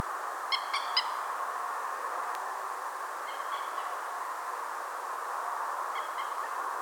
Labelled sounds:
Common Moorhen (Gallinula chloropus)
- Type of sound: flight call
- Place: Maarn, Utrechtse Heuvelrug, Utrecht, Netherlands
- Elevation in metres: 10
- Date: 2018-02-16 01:00